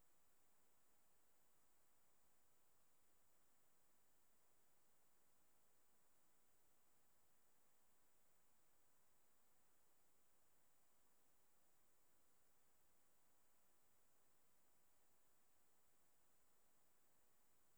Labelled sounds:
Stal's Saddle Bush-cricket (Lluciapomaresius stalii)
- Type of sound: calling song